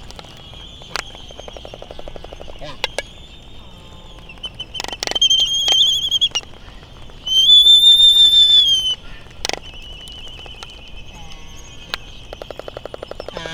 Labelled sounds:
Laysan Albatross (Phoebastria immutabilis)